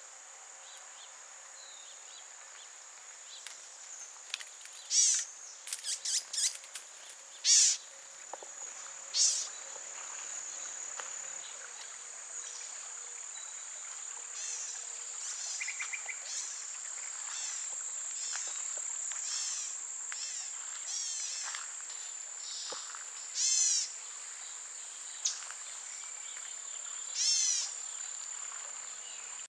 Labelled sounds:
Black-capped Gnatcatcher (Polioptila nigriceps)
- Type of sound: call